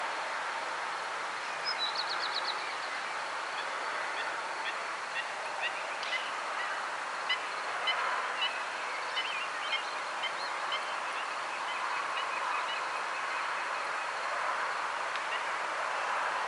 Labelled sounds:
Black-winged Stilt (Himantopus himantopus)
- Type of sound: nocturnal flight call
- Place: Premià de Mar, Spain
- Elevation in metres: 0
- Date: 2022-05-11 04:30